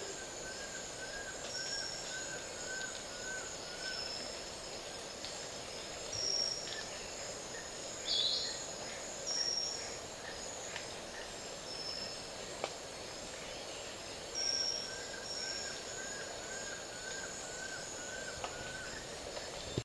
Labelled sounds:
Forest Elaenia (Myiopagis gaimardii)
- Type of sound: song